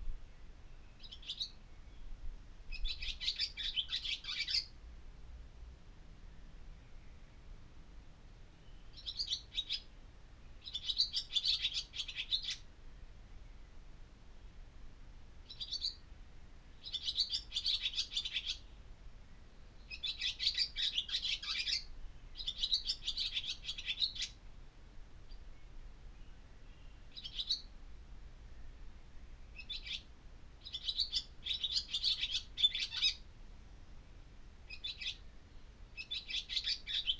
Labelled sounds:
Barn Swallow (Hirundo rustica)